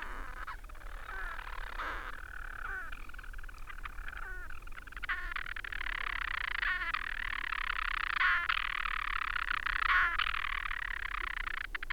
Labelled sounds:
European Storm Petrel (Hydrobates pelagicus)
- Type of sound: song